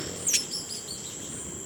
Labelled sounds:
Gould's Jewelfront (Heliodoxa aurescens)
- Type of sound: flight call
- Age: adult
- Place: Cordillera Escalera, Koepcke's Hermit feeding station, San Martin, Peru
- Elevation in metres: 750
- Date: 2022-11-07 14:00